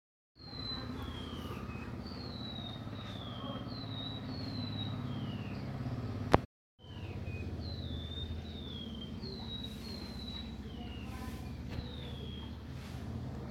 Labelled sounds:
Golden-bellied Gerygone (Gerygone sulphurea)
- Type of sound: song
- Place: Java (near Central Jakarta), Kota Jakarta Pusat, Daerah Khusus Ibukota Jakarta, Indonesia
- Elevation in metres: 10
- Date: 2018-12-02 07:30